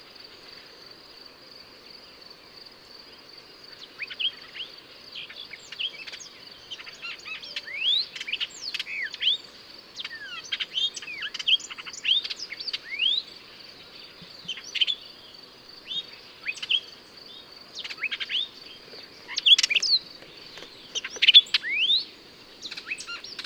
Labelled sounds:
Hooded Oriole (Icterus cucullatus)
- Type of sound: dawn song